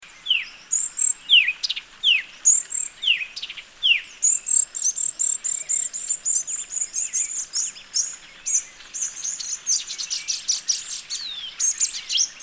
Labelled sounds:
Ochre-breasted Tanager (Chlorothraupis stolzmanni)
- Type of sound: dawn song
- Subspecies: stolzmanni
- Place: Trail to the Rio Mira 4 km. west of Alto Tambo, Esmeraldas, Ecuador
- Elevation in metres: 700
- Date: 2011-07-30 05:50